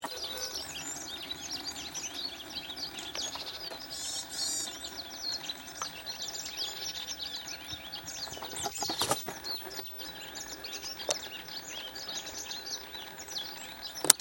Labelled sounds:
Varied Tit (Sittiparus varius)
- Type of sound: call
- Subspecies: varius
- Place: Dalian, China
- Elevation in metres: 30
- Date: 2012-11-08 16:30
- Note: one short call at 4 seconds